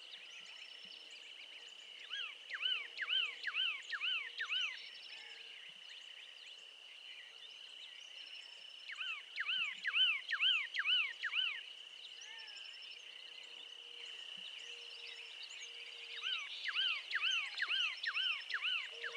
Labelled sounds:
Pyrrhuloxia (Cardinalis sinuatus)
- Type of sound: song